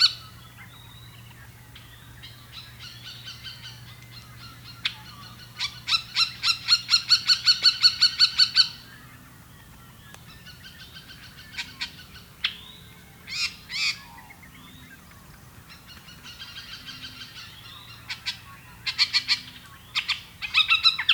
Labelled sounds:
Purple-gaped Honeyeater (Lichenostomus cratitius)